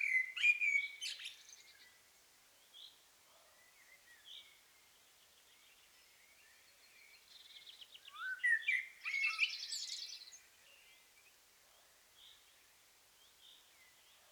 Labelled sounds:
Common Blackbird (Turdus merula)
- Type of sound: song